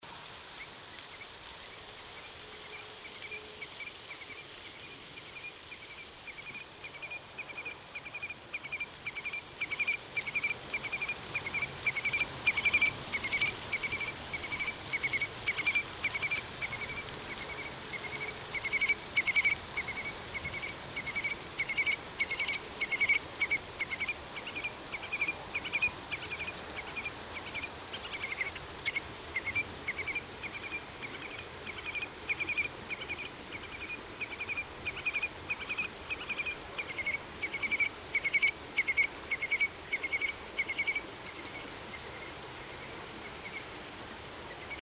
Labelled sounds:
Eurasian Stone-curlew (Burhinus oedicnemus)
- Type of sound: call
- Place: Alfés, el Segrià, Catalunya, Spain
- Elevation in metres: 220
- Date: 2023-07-22 22:00
- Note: At dusk. Windy